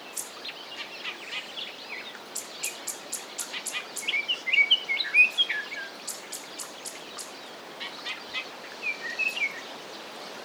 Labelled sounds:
Scott's Oriole (Icterus parisorum)